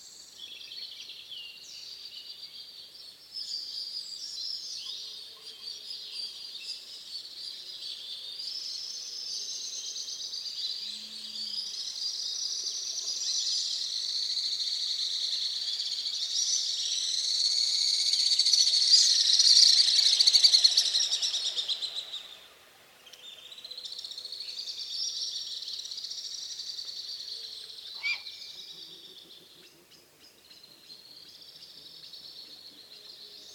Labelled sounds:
Alpine Swift (Tachymarptis melba)